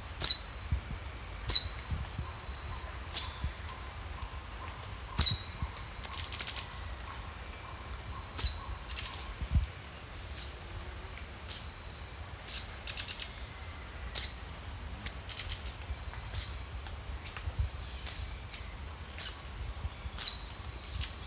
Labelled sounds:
Scarlet-and-white Tanager (Chrysothlypis salmoni)
- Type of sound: duet